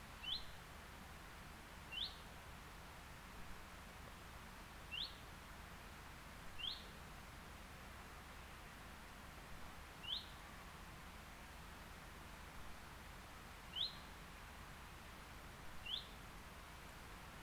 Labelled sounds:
Common Chiffchaff (Phylloscopus collybita)